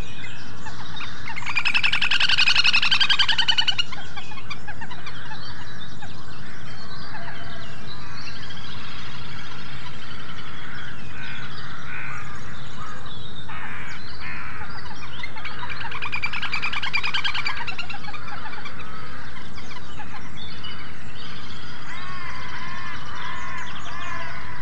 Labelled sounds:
Little Grebe (Tachybaptus ruficollis)